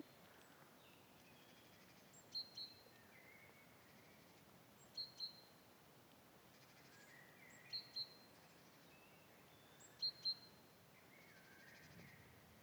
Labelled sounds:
Great Tit (Parus major)
- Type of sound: call
- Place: Bratislava, Bratislava III, Bratislava Region, Slovakia
- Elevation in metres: 420
- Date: 2023-04-05 19:00
- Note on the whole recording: a beech forest, windy, before sunset, +5 degrees Celsius, high-passed